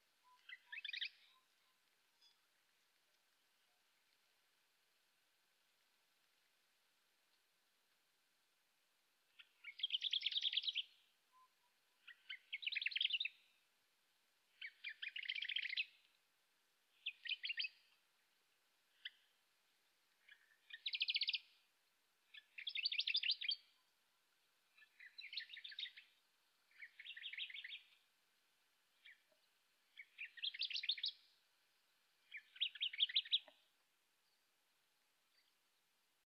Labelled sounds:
Radde's Warbler (Phylloscopus schwarzi)
- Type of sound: song